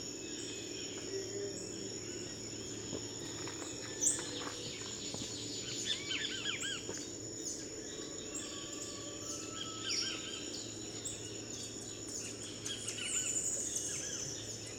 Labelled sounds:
Scaly-breasted Hummingbird (Phaeochroa cuvierii)
- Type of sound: song